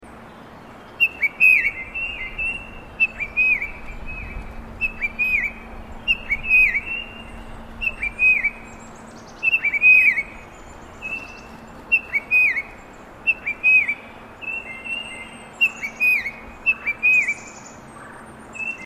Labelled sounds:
Tufted Titmouse (Baeolophus bicolor)
- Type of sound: song
- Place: Lower Moreland (near Huntingdon Valley), Montgomery, Pennsylvania, United States
- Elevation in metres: 40
- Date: 2009-04-27 08:00